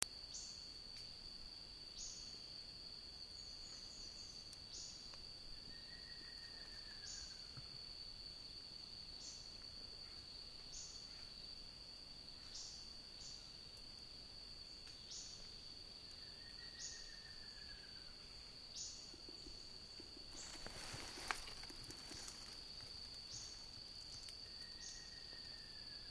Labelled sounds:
Plain Antvireo (Dysithamnus mentalis)
- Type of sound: call, song
- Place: Santa Cecilia, Serrania de San Lucas, Colombia
- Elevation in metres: 1550
- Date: 2010-01-10 07:30